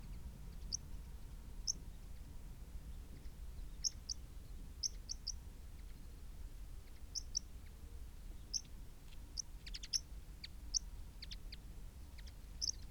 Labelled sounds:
Corn Bunting (Emberiza calandra)
- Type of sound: call
- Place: Ryedale District (near Helperthorpe), North Yorkshire, England, United Kingdom
- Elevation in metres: 80
- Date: 2014-07-23 06:37